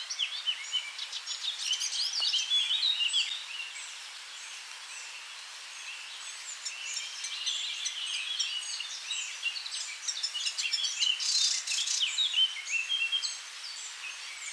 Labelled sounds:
Icterine Warbler (Hippolais icterina)